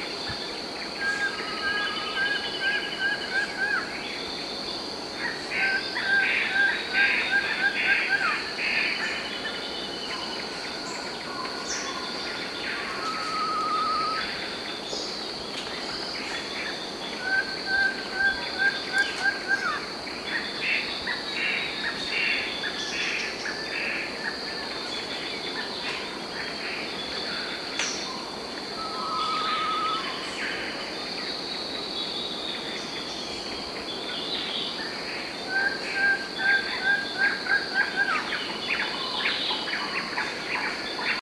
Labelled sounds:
Plain-winged Antshrike (Thamnophilus schistaceus)
- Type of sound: song